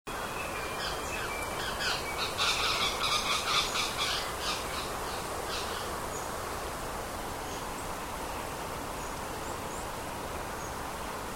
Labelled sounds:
White-capped Parrot (Pionus seniloides)
- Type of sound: flight call
- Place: La Libertad, Cañar, Ecuador
- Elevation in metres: 3000
- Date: 2003-03-01 0:00